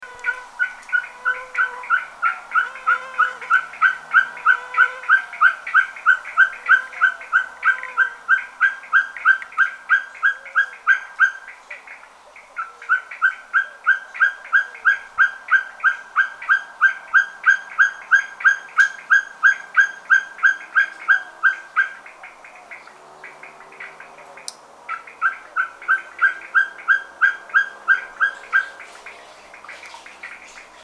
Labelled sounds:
Ferruginous Pygmy Owl (Glaucidium brasilianum)
- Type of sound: song
- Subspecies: intermedium
- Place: Rio La Tovara, Matanchén, San Blas, Nayarit, Mexico
- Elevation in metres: 10
- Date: 2015-04-08 16:25